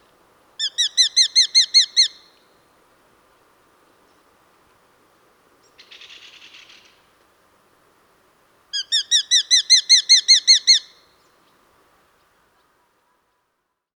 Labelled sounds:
Eurasian Hobby (Falco subbuteo)
- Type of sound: alarm call